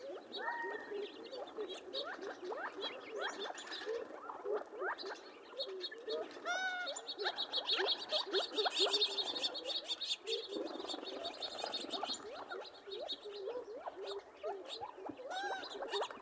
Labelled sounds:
Gambel's Quail (Callipepla gambelii)